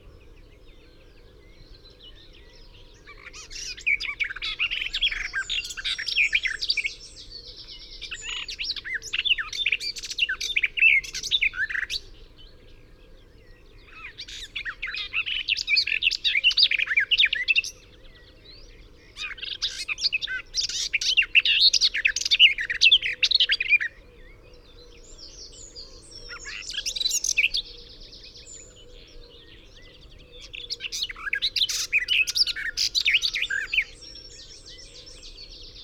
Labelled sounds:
Garden Warbler (Sylvia borin)
- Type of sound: song